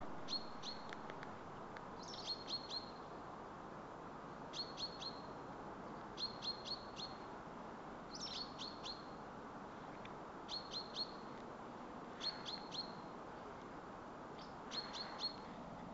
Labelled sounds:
Common Chaffinch (Fringilla coelebs)
- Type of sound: call
- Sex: male
- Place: Cheboksary, gorod Cheboksary, Chuvashia, Russian Federation
- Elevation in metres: 120
- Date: 2013-04-06 10:00
- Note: The bird is defined in the photo. Migrated from the west to the Urals